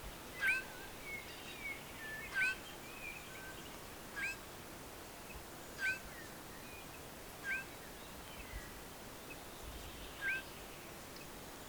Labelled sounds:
Azores Bullfinch (Pyrrhula murina)